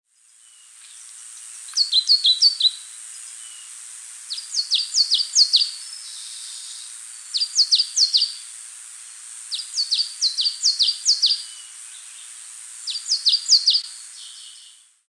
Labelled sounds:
Coal Tit (Periparus ater)
- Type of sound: song
- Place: Pakistan Nar Gali, Pakistan
- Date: 1996-07-06